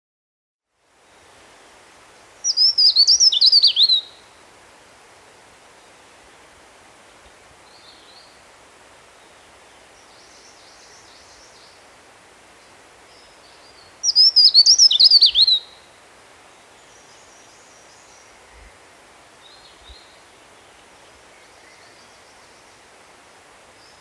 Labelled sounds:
Scaly-breasted Cupwing (Pnoepyga albiventer)
- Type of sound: song
- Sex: male
- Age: adult
- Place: Khebethang Nature Center, Wangdue Phodrang, Bhutan
- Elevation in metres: 2700
- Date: 1994-05-18 16:00